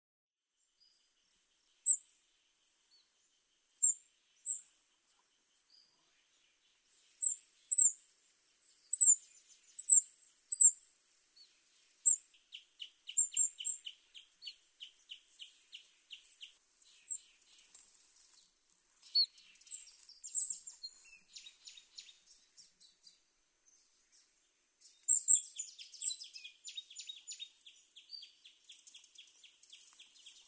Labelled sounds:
Dusky Crimsonwing (Cryptospiza jacksoni)